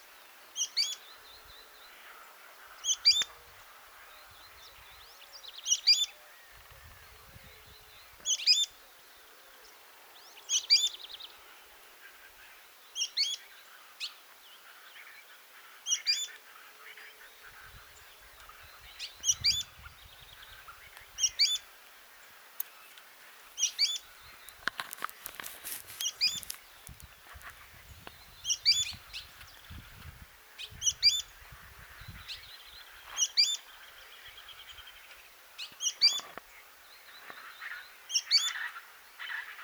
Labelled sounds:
Sooty-fronted Spinetail (Synallaxis frontalis)
- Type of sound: song